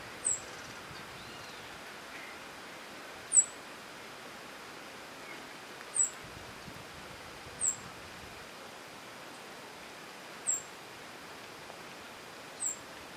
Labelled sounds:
Burnished-buff Tanager (Stilpnia cayana)
- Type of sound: call
- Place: Santa Rita do Novo Destino, Goiás, Chácara Jayrson, Brazil
- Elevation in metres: 500
- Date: 2022-07-30 14:28